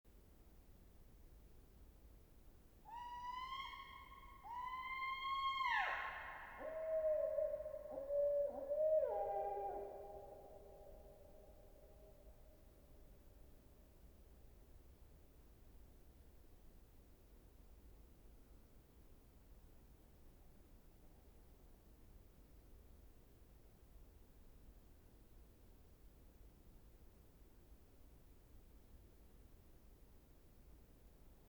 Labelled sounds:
Barred Owl (Strix varia)
- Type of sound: call, song
- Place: Cook, Skamania County, Washington, United States
- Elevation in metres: 900
- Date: 2017-10-15 01:00
- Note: Originally a Mystery Recording, thanks to XC contributors Dan Lane and Nathan Pieplow for helping identify & confirm the species as Northern Barred Owl. Original post follows This owl woke me from sleep in my car when I heard it in my headphones. There was a Great Horned Owl flying around, hootin' it up earlier in the day (around 15:30!), so I know there was one in the area. I'm not familiar enough with owl calls to know that this was a GHO, though, so I thought I'd ask. I'd upload a longer recording, but really, it was this lone, isolated call, with an hour of silence on either side before the next sound (some leaves falling) Enjoy the reverb! There are some nice, tall conifers there. Anyone know?